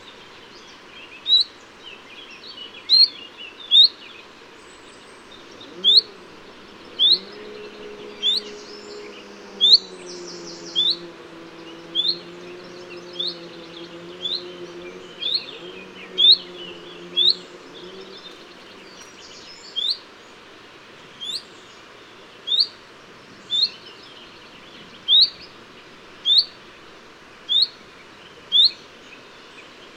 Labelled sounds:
Common Chiffchaff (Phylloscopus collybita)
- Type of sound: call